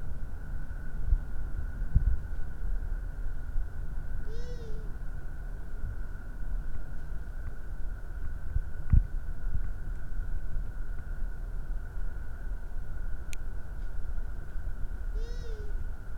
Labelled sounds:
Long-eared Owl (Asio otus)
- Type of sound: song